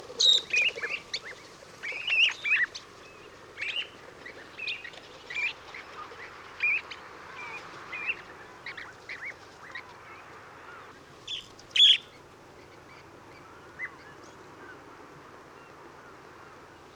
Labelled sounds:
Dunlin (Calidris alpina)
- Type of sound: call, flight call, rolled call
- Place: Île-de-Sein, Finistère, Bretagne, France
- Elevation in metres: 0
- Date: 2020-08-31 07:00